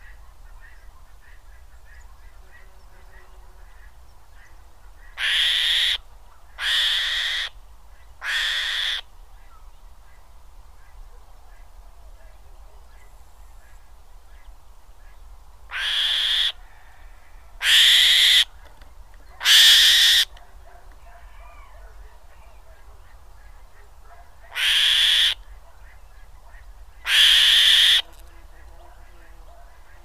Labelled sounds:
Black-winged Kite (Elanus caeruleus)